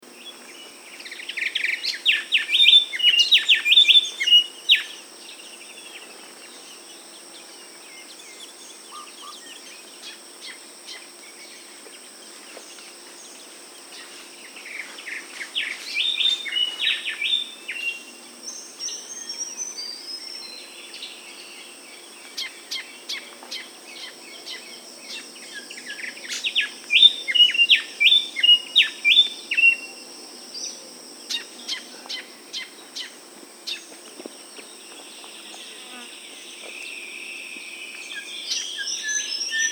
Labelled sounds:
Cinnamon-tailed Fantail (Rhipidura fuscorufa)
- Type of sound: call, song
- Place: Babar, inland from Tepa, Maluku, Indonesia
- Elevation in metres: 50
- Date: 2013-10-27 06:12
- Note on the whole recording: The song is the short sequence rising in pitch (e.g. at 1:18). The sets of jumbled notes at the beginning are also this species, in response to playback of the song